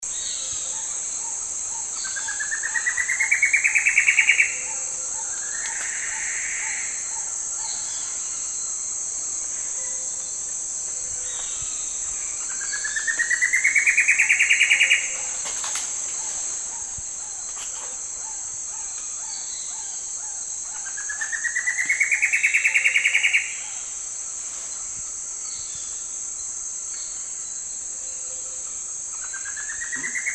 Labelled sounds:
Plumbeous Antbird (Myrmelastes hyperythrus)
- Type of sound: song
- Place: Musacarucha, Loreto, Peru
- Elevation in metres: 150
- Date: 2013-06-04 00:00